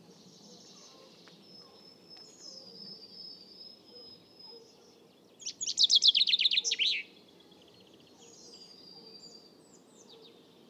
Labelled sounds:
Common Chaffinch (Fringilla coelebs)
- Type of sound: song